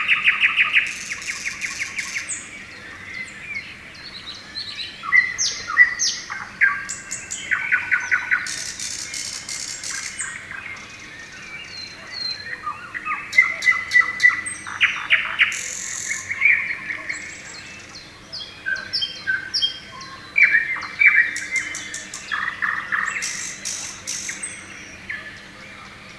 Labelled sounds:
Thrush Nightingale (Luscinia luscinia)
- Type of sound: song